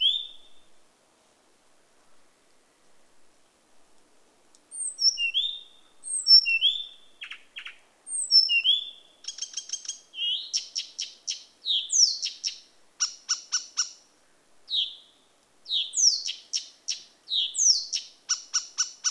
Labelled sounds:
Blyth's Reed Warbler (Acrocephalus dumetorum)